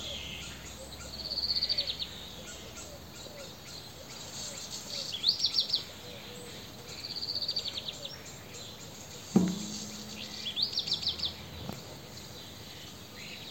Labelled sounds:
Black Redstart (Phoenicurus ochruros)
- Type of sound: song